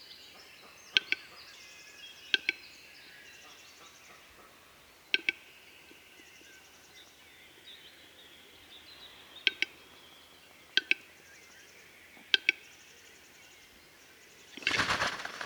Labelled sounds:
Western Capercaillie (Tetrao urogallus)
- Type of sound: song